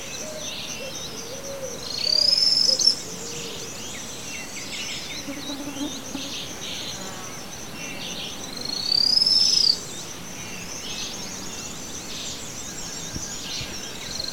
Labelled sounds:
Plain Inezia (Inezia inornata)
- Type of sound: song